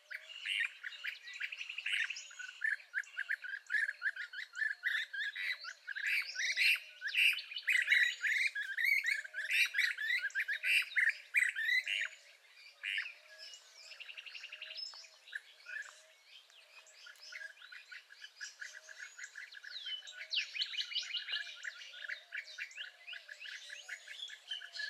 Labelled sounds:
Brown-crested Flycatcher (Myiarchus tyrannulus)